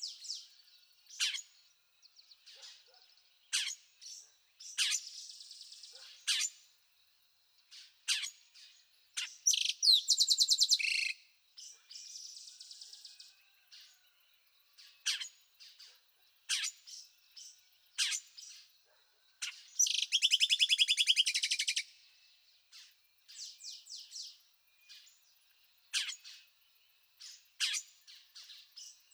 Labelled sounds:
White-throated Towhee (Melozone albicollis)
- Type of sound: dawn song